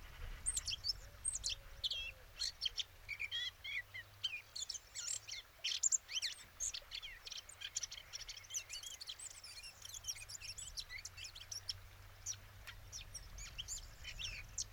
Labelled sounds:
Eurasian Blackcap (Sylvia atricapilla)
- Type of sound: song